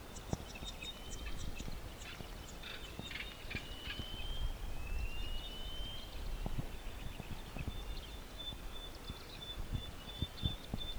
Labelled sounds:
Eastern Clapper Lark (Mirafra fasciolata)
- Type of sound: call